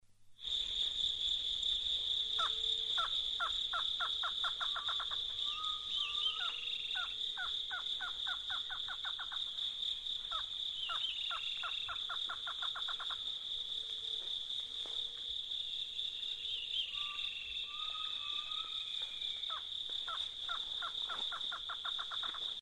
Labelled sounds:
Northern Slaty Antshrike (Thamnophilus punctatus)
- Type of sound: song
- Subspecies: huallagae
- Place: Quebrada Upaquihua (Tarapoto) San Martin, Peru
- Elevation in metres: 400
- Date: 2007-09-20 07:30
- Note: sometimes treated as a separate sp.: Huallaga Slaty Antshrike